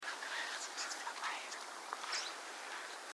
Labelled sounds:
Pallas's Leaf Warbler (Phylloscopus proregulus)
- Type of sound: call
- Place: Schiermonnikoog, Schiermonnikoog, Friesland, Netherlands
- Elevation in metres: 0
- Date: 2012-10-28 09:30